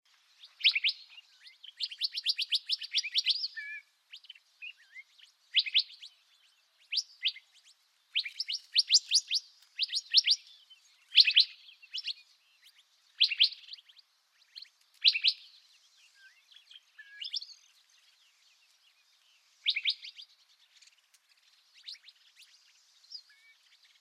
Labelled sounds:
Curve-billed Thrasher (Toxostoma curvirostre)
- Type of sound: call
- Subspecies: celsum
- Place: Portal, Arizona, United States
- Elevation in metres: 1400
- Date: 2013-03-22 07:19
- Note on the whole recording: interactions of two pairs, including some actual physical fights, and many little calls, song phrases, growls and churrs; a fifth bird also present, giving the loudest song phrases, but off to the side; not sure what really went on, but appeared to be two pairs in a fight, with an additional observer; loud fight after 4:58 involved physical conflict that had moved into a cypress tree